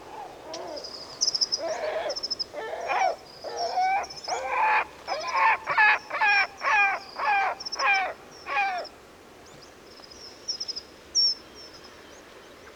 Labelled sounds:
Great Black-backed Gull (Larus marinus)
- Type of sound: call, flight call, song
- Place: Île-de-Sein, Finistère, Bretagne, France
- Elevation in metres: 0
- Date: 2020-08-31 07:00